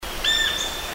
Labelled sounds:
Golden-olive Woodpecker (Colaptes rubiginosus)
- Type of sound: call
- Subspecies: yucatanensis
- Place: Finca Las Nubes, forest above the coffee plantation, Guatemala
- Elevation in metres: 1900
- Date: 2013-03-07 09:30
- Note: Single call note from thick forest